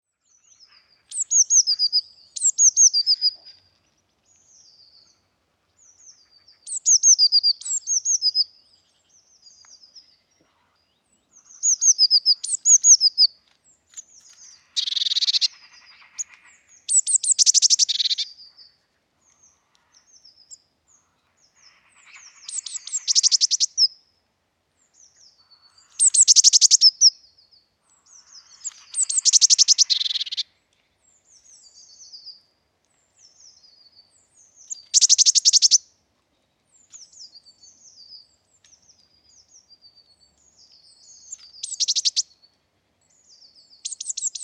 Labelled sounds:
Eurasian Blue Tit (Cyanistes caeruleus)
- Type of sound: call
- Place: Bådahällan, Umeå Municipality, Västerbotten County, Sweden
- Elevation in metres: 0
- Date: 2023-02-26 08:00